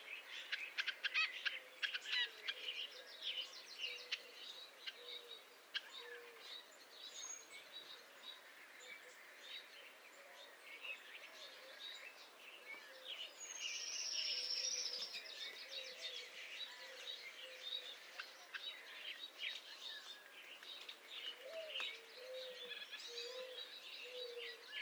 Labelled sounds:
White-breasted Nuthatch (Sitta carolinensis)